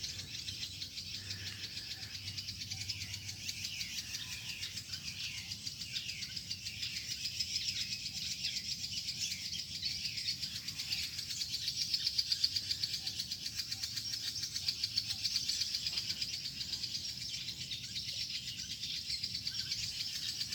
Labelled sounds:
Bar-breasted Honeyeater (Ramsayornis fasciatus)
- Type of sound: call
- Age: adult
- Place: Muirhead, City of Darwin, Northern Territory, Australia
- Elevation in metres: 20
- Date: 2021-12-08 07:44
- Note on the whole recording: mobbing calls; vocalisations mostly given by one individual, though 2 or 3 other Bar-breasted Honeyeaters were also engaging in mobbing behaviour (wing flapping, aggressive posturing, clustered in one area focussed centrally, though what they were mobbing was not seen); a Dusky Honeyeater was also engaging in mobbing behaviour with the Bar-breasted Honeyeaters, only silently; see XC697112